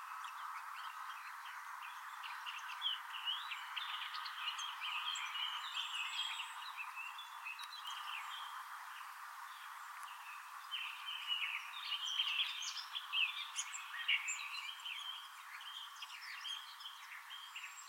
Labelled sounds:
Eurasian Blackcap (Sylvia atricapilla)
- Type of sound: song